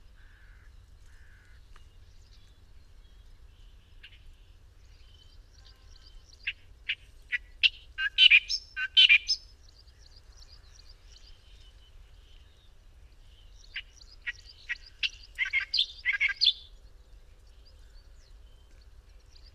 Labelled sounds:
Clamorous Reed Warbler (Acrocephalus stentoreus)
- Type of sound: song